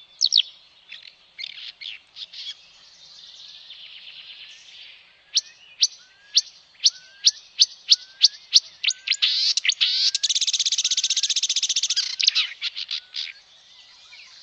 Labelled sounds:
Marsh Warbler (Acrocephalus palustris)
- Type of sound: song